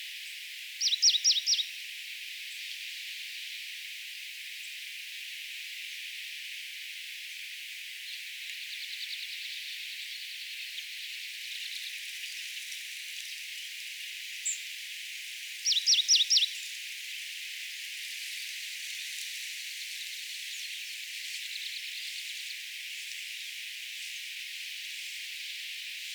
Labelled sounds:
Dusky Warbler (Phylloscopus fuscatus)
- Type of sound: song
- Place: Baikal Ringing Station, Tankhoy, Irkutsk, Russian Federation
- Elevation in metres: 440
- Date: 2018-06-06 06:16